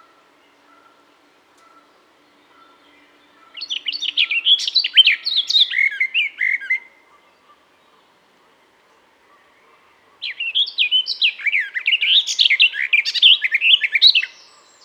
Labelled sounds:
Garden Warbler (Sylvia borin)
- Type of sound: song